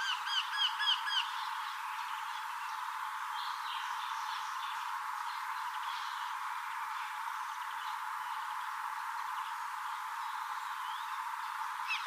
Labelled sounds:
Eurasian Wryneck (Jynx torquilla)
- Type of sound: song